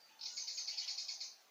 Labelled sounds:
Sardinian Warbler (Curruca melanocephala)
- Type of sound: call
- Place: Marseille, Bouches-du-Rhône, Provence-Alpes-Côte d'Azur, France
- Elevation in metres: 110
- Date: 2019-06-09 11:54